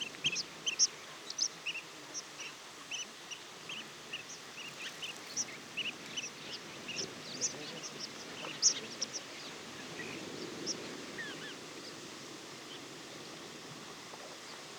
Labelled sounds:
Greater Sand Plover (Charadrius leschenaultii)
- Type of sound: call, flight call
- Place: Durgun, Khovd, Mongolia
- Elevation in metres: 1200
- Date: 2022-09-03 09:00